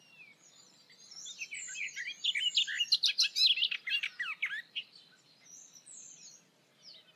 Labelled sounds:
Barred Warbler (Curruca nisoria)
- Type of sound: song
- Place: Oder-Spree (near Storkow (Mark)), Brandenburg, Germany
- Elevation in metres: 40
- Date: 2021-05-11 05:05
- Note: the same bird as XC647252